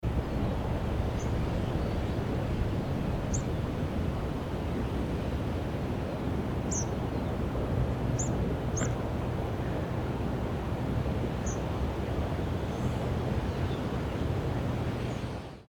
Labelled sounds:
Tree Pipit (Anthus trivialis)
- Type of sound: flight call
- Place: Helsinki, Santahamina, Finland
- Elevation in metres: 10
- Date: 2021-10-06 09:26